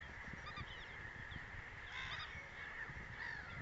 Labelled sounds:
Black-tailed Godwit (Limosa limosa)
- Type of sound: alarm call, flight call
- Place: Alatyr, Russian Federation
- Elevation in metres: 80
- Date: 2013-06-08 04:00